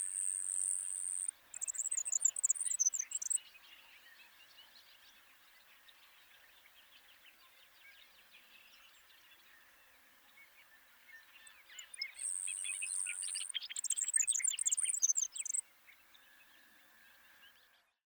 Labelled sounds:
Grasshopper Sparrow (Ammodramus savannarum)
- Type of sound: song